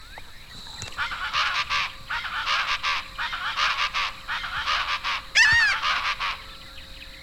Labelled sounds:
Chaco Chachalaca (Ortalis canicollis)
- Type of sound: song
- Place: Transpantaneira, Mato Grosso, Brazil
- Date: 2005-07-28 08:00
- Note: ID certainty 100%. (Archiv. tape 376 side B track 12 seq. B)